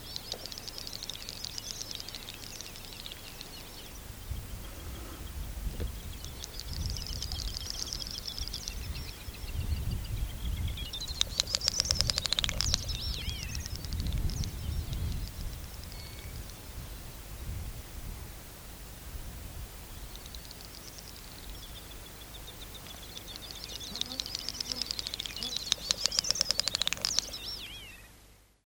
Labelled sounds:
Great Snipe (Gallinago media)
- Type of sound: song